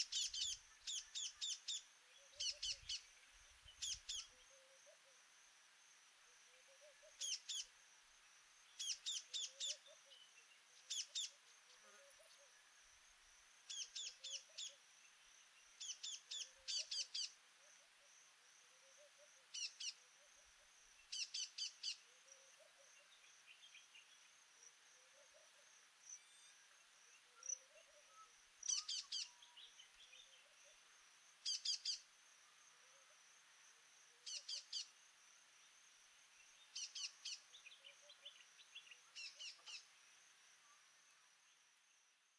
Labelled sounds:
Singing Cisticola (Cisticola cantans)
- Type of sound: alarm call